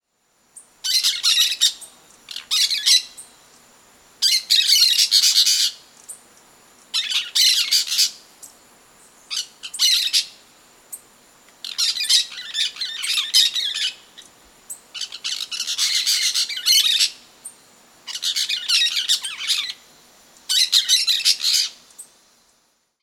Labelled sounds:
Orange-chinned Parakeet (Brotogeris jugularis)
- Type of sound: call
- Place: Road to Playa Caletas, Bahía Drake, Puntarenas, Costa Rica
- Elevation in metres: 130
- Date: 2023-07-06 14:19
- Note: Perched calls from 2 individuals on mic